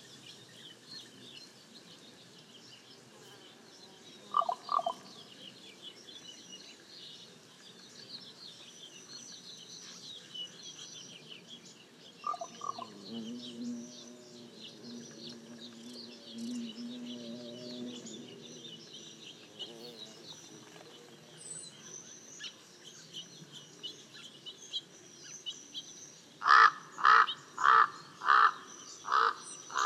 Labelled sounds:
Northern Raven (Corvus corax)
- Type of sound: call